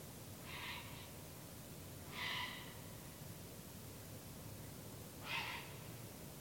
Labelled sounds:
Grey Heron (Ardea cinerea)
- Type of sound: flight call, nocturnal flight call
- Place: Hamm, Arnsberg, Nordrhein-Westfalen, Germany
- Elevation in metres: 70
- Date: 2020-04-12 02:11